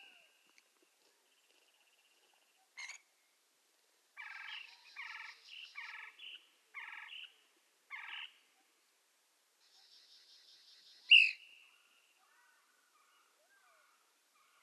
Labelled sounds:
Ash-throated Flycatcher (Myiarchus cinerascens)